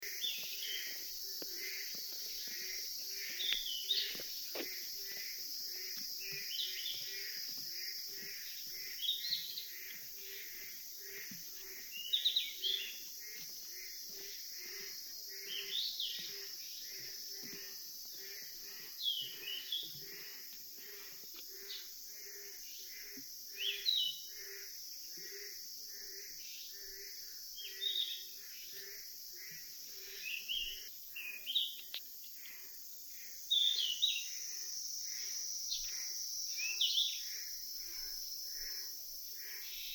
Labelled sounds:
Yellow-rumped Flycatcher (Ficedula zanthopygia)
- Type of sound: song
- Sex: male
- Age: adult
- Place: Baiwangshan, Haidian, Beijing, China
- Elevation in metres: 150
- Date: 2022-07-02 09:30